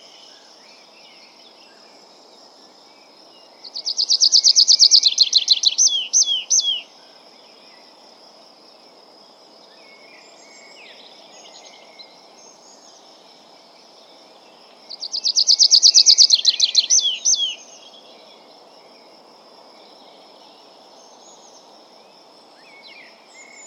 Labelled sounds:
Tree Pipit (Anthus trivialis)
- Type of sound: song